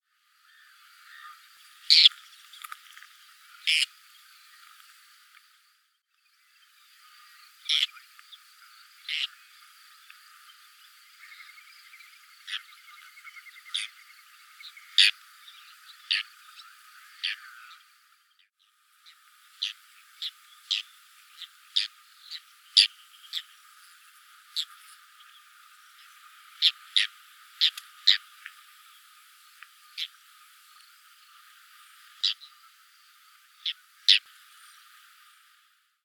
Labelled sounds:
Whiskered Tern (Chlidonias hybrida)
- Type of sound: call
- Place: Solt, Kalocsai, Bacs-Kiskun, Hungary
- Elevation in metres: 90
- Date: 2013-05-07 15:48
- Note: Meadows and reeds, partly salty vegetation, few shrubs. Partly actually submerged